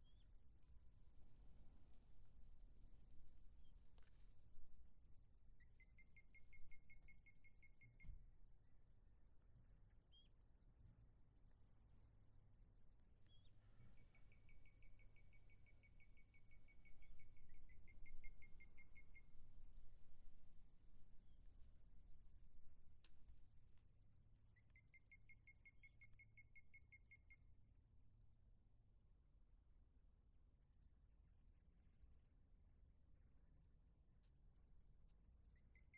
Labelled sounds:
Olive-crowned Crescentchest (Melanopareia maximiliani)
- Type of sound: song